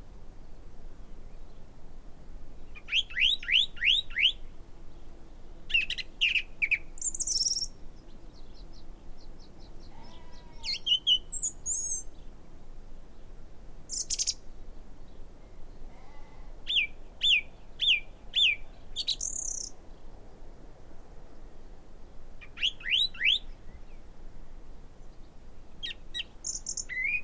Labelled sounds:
Song Thrush (Turdus philomelos)
- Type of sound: song